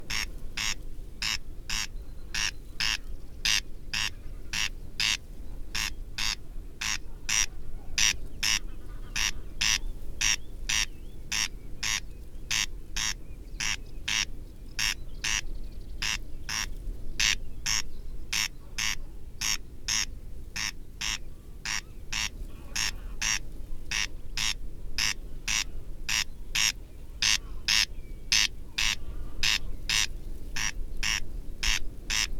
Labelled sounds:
Corn Crake (Crex crex)
- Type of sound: song
- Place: Argyll and Bute, Scotland, United Kingdom
- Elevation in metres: 10
- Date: 2018-05-25 03:48